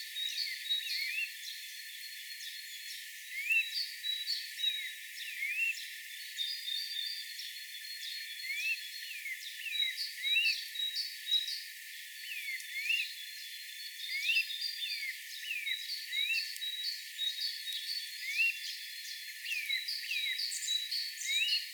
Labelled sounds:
Eurasian Nuthatch (Sitta europaea)
- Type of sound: call